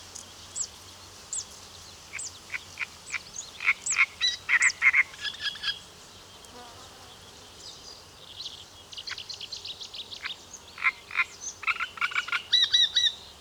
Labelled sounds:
Great Reed Warbler (Acrocephalus arundinaceus)
- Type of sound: song